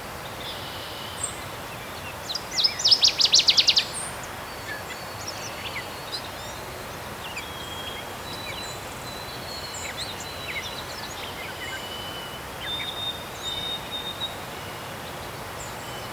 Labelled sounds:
Northern Waterthrush (Parkesia noveboracensis)
- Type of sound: song